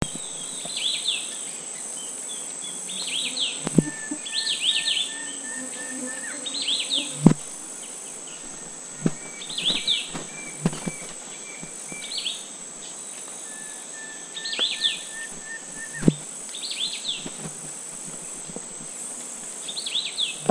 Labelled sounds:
Dusky-capped Greenlet (Pachysylvia hypoxantha)
- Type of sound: song
- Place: Cujubim, Rondônia, Brazil
- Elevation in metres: 110
- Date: 2014-11-06 06:30
- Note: FCF1173 - Fonoteca Casa da Floresta